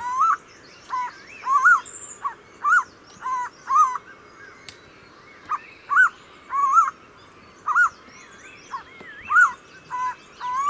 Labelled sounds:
Striated Laughingthrush (Grammatoptila striata)
- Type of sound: song